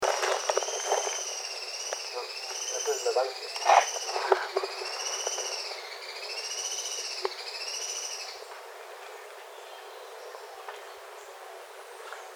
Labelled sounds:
Moss-backed Tanager (Bangsia edwardsi)
- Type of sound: song
- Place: Distrito Metropolitano de Quito, Pichincha, Ecuador
- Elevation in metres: 1900
- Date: 2014-07-08 09:30